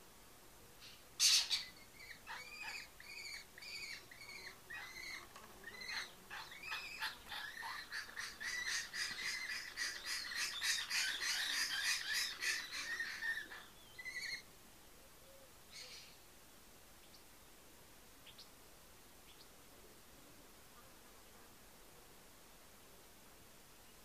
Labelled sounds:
Lesser Kestrel (Falco naumanni)